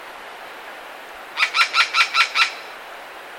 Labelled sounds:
Black-rumped Magpie (Pica bottanensis)
- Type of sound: call
- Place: Bei Zha Forest Reserve, Qinghai, China
- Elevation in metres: 4000
- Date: 2014-07-08 10:00